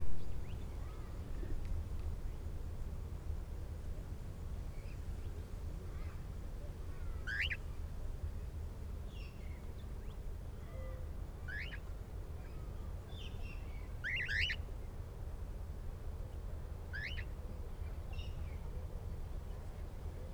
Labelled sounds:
Cockatiel (Nymphicus hollandicus)
- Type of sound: call, song
- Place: Eromanga, Quilpie Shire, Queensland, Australia
- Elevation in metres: 160
- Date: 2023-08-13 16:00
- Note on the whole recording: A flock of about 15 birds calling from adjacent trees near Community Hall